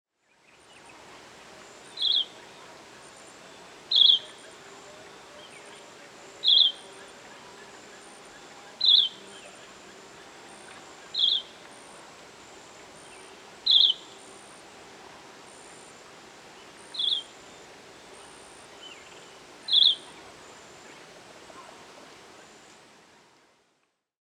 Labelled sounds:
Cape White-eye (Zosterops virens)
- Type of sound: call
- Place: Makhado Local Municipality (near Louis Trichardt), Vhembe District Municipality, Limpopo, South Africa
- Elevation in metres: 1100
- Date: 2023-09-10 17:00